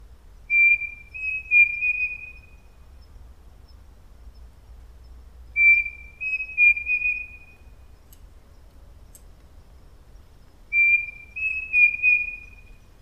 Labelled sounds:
Pavonine Cuckoo (Dromococcyx pavoninus)
- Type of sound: song
- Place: Botucatu, São Paulo, Brazil
- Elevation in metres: 850
- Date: 2018-06-26 06:30